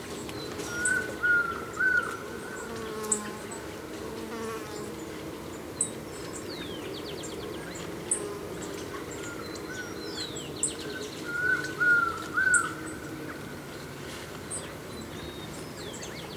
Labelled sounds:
Chestnut-crowned Antpitta (Grallaria ruficapilla)
- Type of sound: song
- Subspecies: interior
- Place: Cresta San Lorenzo, Amazonas, Peru
- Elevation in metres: 3100
- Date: 2022-11-17 08:30